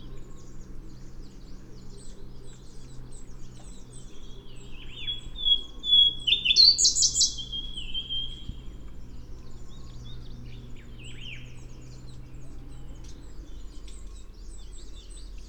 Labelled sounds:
Indian Blue Robin (Larvivora brunnea)
- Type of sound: song
- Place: Kedarnath, Rudraprayag, Uttarakhand, India
- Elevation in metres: 2880
- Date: 1998-05-25